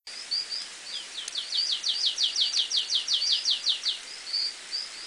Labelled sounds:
Stripe-tailed Yellow Finch (Sicalis citrina)
- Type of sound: song
- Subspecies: citrina
- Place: Rio Grande do Sul, Brazil
- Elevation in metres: 950
- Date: 2011-11-29 14:52